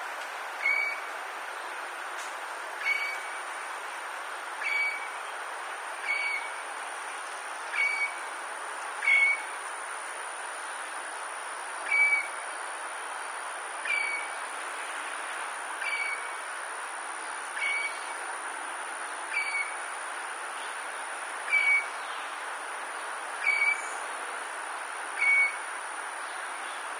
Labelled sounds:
Loggerhead Shrike (Lanius ludovicianus)